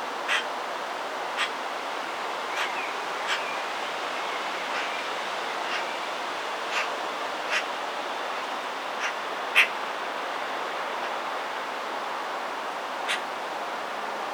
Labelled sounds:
Eurasian Magpie (Pica pica)
- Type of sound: call